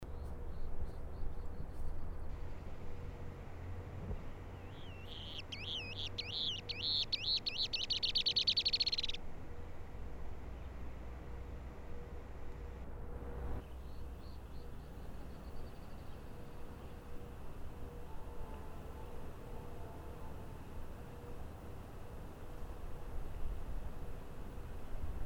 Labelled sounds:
Junin Canastero (Asthenes virgata)
- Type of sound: song
- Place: Yauli, Junín, Peru
- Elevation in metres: 4100
- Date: 2011-01-10 14:30